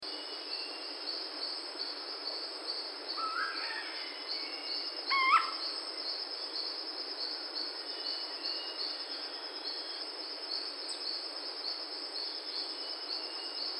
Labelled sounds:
Scaly-breasted Woodpecker (Celeus grammicus)
- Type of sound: call, song
- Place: Machadinho d'Oeste, Rondônia, Brazil
- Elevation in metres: 90
- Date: 2014-02-09 08:00